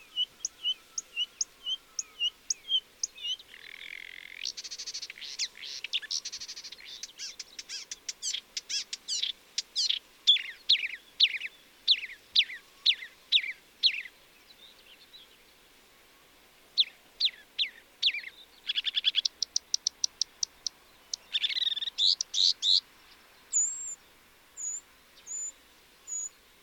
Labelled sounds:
Marsh Warbler (Acrocephalus palustris)
- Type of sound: song